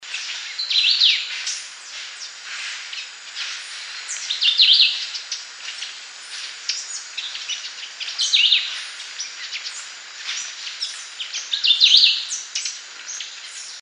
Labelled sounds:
Buff-cheeked Greenlet (Pachysylvia muscicapina)
- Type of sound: song
- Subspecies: muscicapina
- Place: Rio Grande, Sierra de Imataca, Bolívar, Venezuela
- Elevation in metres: 280
- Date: 2005-10-18 11:00